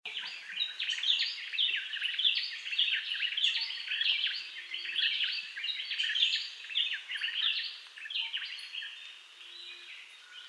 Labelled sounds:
Grey-breasted Wood Wren (Henicorhina leucophrys)
- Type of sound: song
- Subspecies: capitalis
- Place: Campamento El Triunfo, Chiapas, Mexico
- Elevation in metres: 2000
- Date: 2015-03-24 08:24